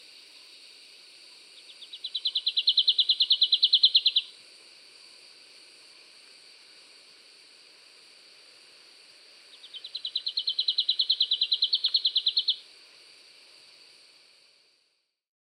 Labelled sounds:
Black-eared Shrike-babbler (Pteruthius melanotis)
- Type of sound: song